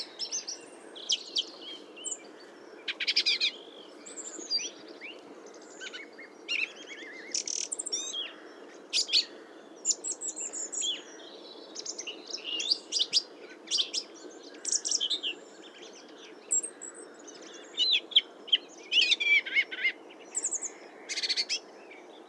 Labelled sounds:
Song Thrush (Turdus philomelos)
- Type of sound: imitation, song
- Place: Rossleague, Cork, County Cork, Ireland
- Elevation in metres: 10
- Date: 2021-12-26 09:00
- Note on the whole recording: With mimicry of blue tit, curlew, blackbird, etc